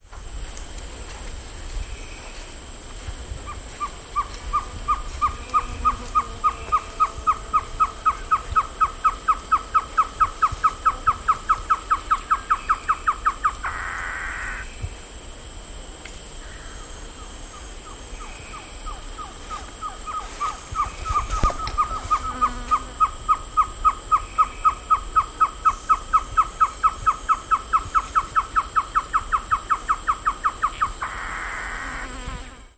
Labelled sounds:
Great Antshrike (Taraba major)
- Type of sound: song
- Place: La Escalera, Bolívar, Venezuela
- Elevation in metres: 1400
- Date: 2015-02-01 00:00